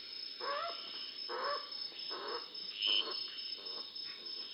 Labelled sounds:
Negros Scops Owl (Otus nigrorum)
- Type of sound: call
- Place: Libertad (near Buruanga), Aklan, Western Visayas, Philippines
- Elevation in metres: 360
- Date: 2017-05-27 20:00